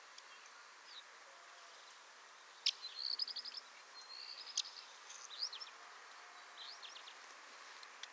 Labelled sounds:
Eurasian Crag Martin (Ptyonoprogne rupestris)
- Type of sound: flight call
- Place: Le Reposoir, Haute-Savoie, Auvergne-Rhône-Alpes, France
- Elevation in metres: 1800
- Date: 2020-06-12 08:30